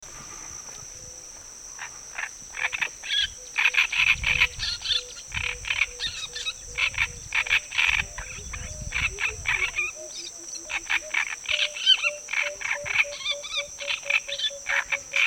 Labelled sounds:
Great Reed Warbler (Acrocephalus arundinaceus)
- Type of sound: song
- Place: Lake Kanyaboli, Siaya, Kenya
- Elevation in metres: 1100
- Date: 2020-03-04 09:00